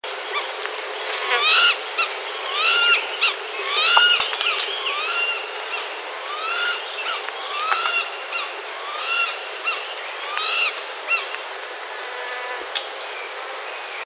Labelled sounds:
Rufous-winged Buzzard (Butastur liventer)
- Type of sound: song
- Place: Tmat Boey, Preah Vihear Province, Cambodia
- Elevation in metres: 85
- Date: 2009-01-31
- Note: Flying off